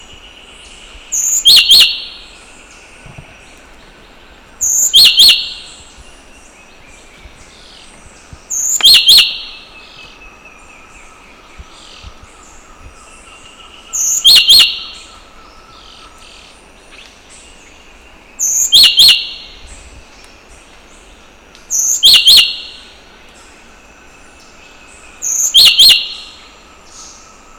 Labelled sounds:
White-breasted Wood Wren (Henicorhina leucosticta)
- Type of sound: song
- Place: Caracaraí, Roraima, Brazil
- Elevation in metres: 100
- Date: 2016-01-19 07:00